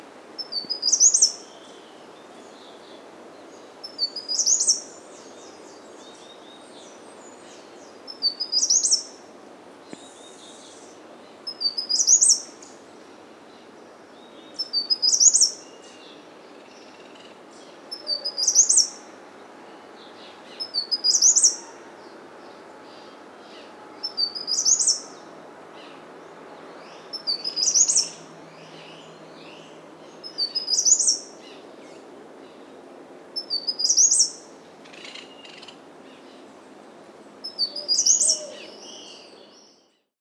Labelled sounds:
Isthmian Wren (Cantorchilus elutus)
- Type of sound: song
- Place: Ancón (near Panama City), Panama, Panama
- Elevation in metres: 10
- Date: 2019-02-09 08:30